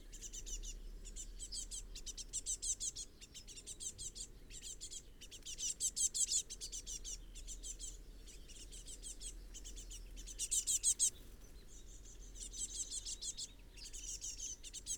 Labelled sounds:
Great Tit (Parus major)
- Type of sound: call
- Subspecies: newtoni
- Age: juvenile
- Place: Ryedale District (near Helperthorpe), North Yorkshire, England, United Kingdom
- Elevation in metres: 80
- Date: 2018-06-07 08:29